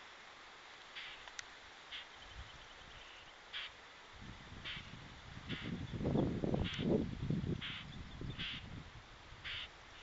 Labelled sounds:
Common Whitethroat (Curruca communis)
- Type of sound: alarm call